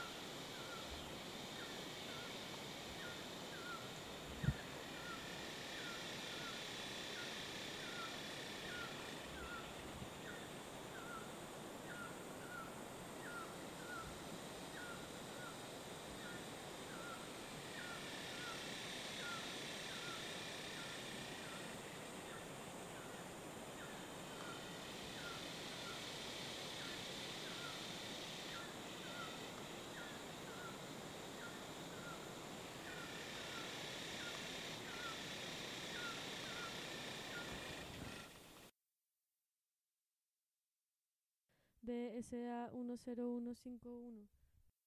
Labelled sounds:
Yellow-throated Toucan (Ramphastos ambiguus)
- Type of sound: song